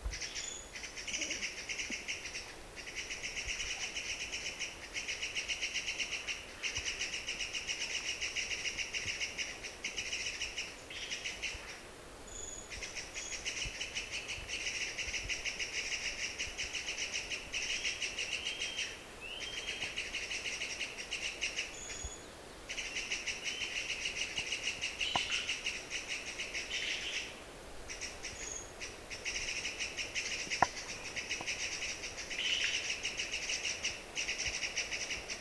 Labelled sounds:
Rufous Sibia (Heterophasia capistrata)
- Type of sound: call